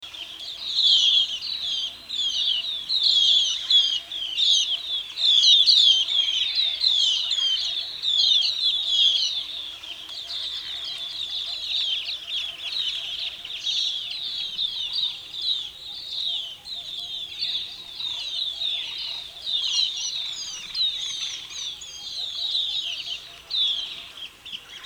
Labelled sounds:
Northern Yellow White-eye (Zosterops senegalensis)
- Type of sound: call
- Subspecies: senegalensis
- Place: Airport Road, Gambela, Ethiopia
- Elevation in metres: 500
- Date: 2014-12-16 07:30
- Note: calls from a small flock of this species moving through high in tall dry forest